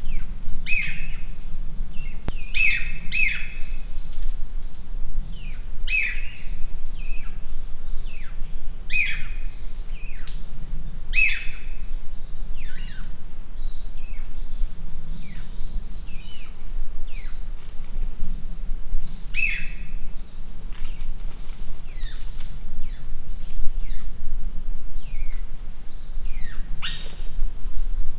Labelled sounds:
Scarlet-rumped Cacique (Cacicus microrhynchus)
- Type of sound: song